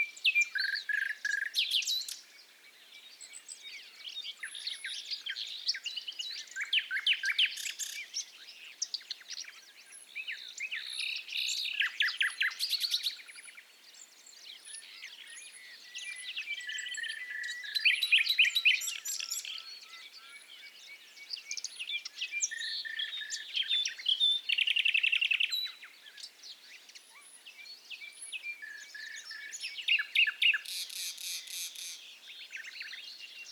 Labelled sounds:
Common Nightingale (Luscinia megarhynchos)
- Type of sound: song